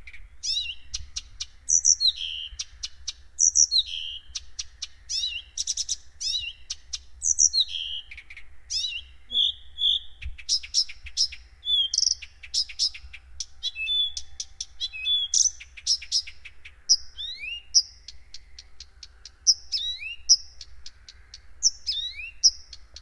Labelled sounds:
Blyth's Reed Warbler (Acrocephalus dumetorum)